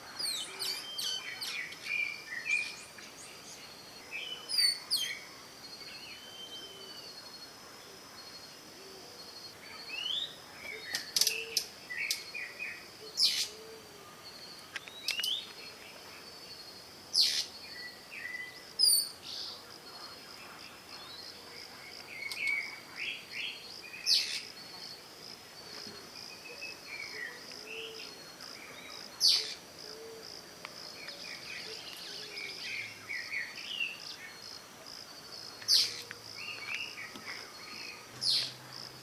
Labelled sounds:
Green-and-rufous Kingfisher (Chloroceryle inda)
- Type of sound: call, song
- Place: Condomínio Mansões do Araguaia - Nova Crixás, Goiás, Brazil
- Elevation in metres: 240
- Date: 2023-10-13 6:28